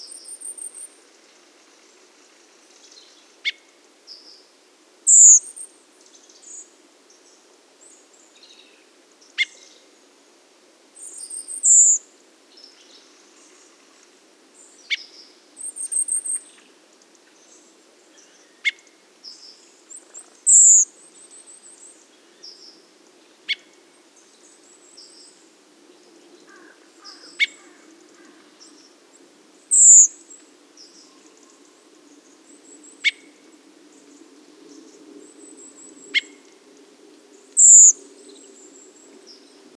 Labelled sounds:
Redwing (Turdus iliacus)